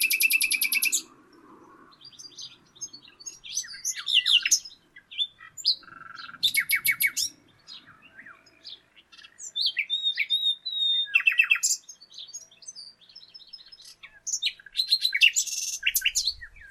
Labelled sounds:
Common Nightingale (Luscinia megarhynchos)
- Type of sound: song